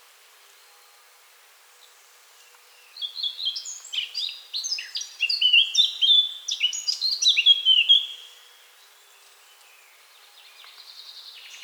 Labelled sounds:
Eurasian Blackcap (Sylvia atricapilla)
- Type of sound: song